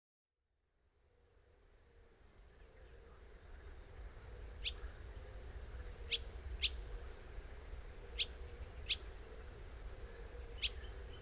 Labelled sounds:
Marsh Warbler (Acrocephalus palustris)
- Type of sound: song
- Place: Csorna, Csornai, Gyor-Moson-Sopron, Hungary
- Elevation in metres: 120
- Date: 2018-05-26 01:30